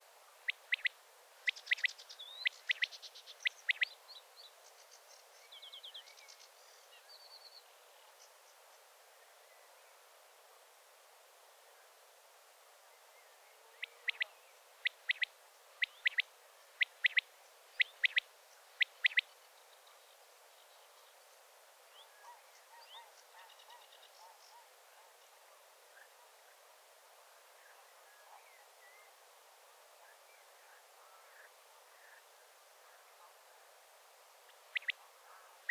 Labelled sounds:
Common Quail (Coturnix coturnix)
- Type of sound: song
- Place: Westbroek, De Bilt, Utrecht, Netherlands
- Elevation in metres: 0
- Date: 2017-06-16 23:05